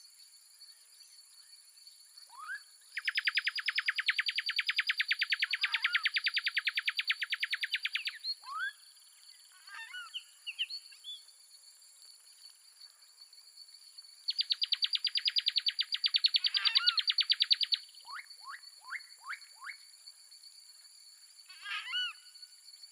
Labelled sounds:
Black-capped Donacobius (Donacobius atricapilla)